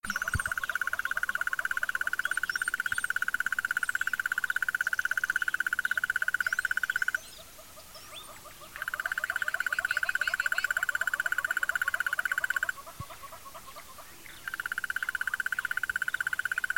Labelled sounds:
Crested Barbet (Trachyphonus vaillantii)
- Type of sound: call
- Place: Warmbad, Bosveld, Limpopo, South Africa
- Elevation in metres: 1000
- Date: 2015-12-13 05:00
- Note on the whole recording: A single bird seen calling from a small dead tree during the dawn chorus before sunrise